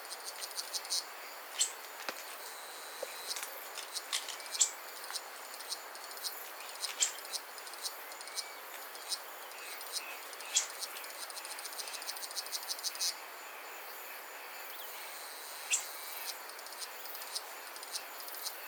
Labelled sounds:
Connecticut Warbler (Oporornis agilis)
- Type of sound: call
- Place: NW Apolo, La Paz Department, Bolivia
- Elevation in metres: 1150
- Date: 2012-12-26 13:00
- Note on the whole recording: Response to playback (of XC121778) from a different bird perched between ground to 2m up. Taller deciduous scrub (canopy about 6m) with dense understory and dense vine tangles. Collected